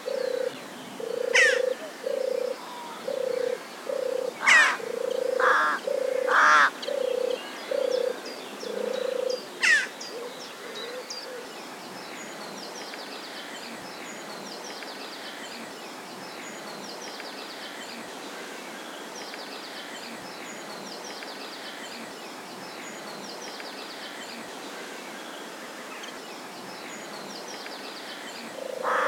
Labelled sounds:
European Turtle Dove (Streptopelia turtur)
- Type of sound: song